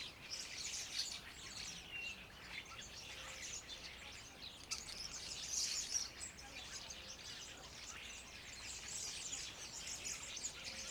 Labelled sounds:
Common Starling (Sturnus vulgaris)
- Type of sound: call